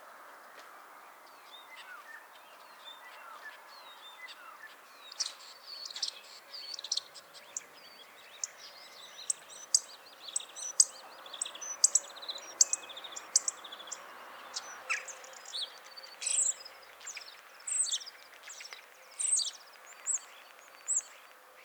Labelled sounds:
Common Starling (Sturnus vulgaris)
- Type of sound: song